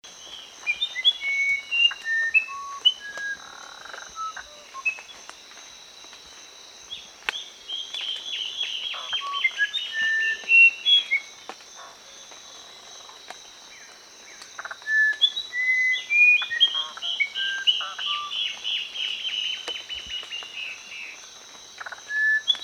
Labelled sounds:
Musician Wren (Cyphorhinus arada)
- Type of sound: song
- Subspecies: transfluvialis
- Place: Novo Airão, State of Amazonas, Brazil
- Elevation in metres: 70
- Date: 2019-08-08 07:00